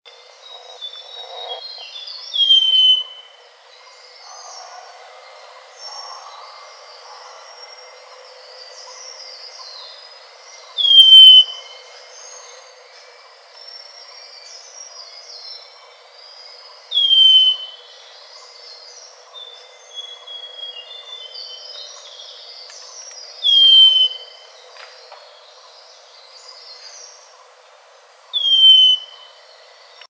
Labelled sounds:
Eyebrowed Wren-Babbler (Napothera epilepidota)
- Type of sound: song
- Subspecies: diluta
- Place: Sumatra, Gunung Kerinci, Indonesia
- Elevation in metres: 1900
- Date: 2018-07-06 06:00